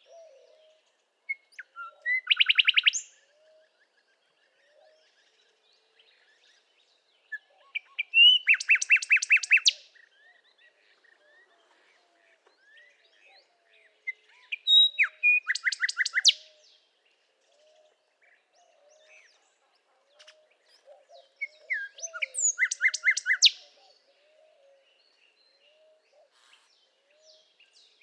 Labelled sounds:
Sinaloa Wren (Thryophilus sinaloa)
- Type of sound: song